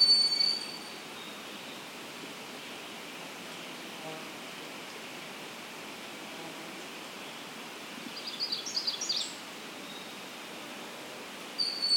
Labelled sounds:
Broad-winged Hawk (Buteo platypterus)
- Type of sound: call